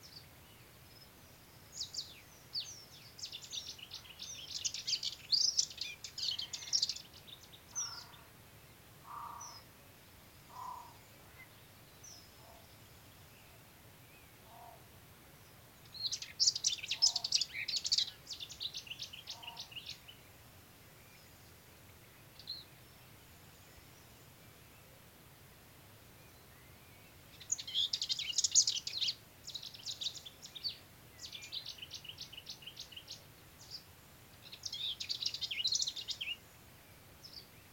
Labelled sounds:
Subalpine Warbler (Sylvia cantillans)
- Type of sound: song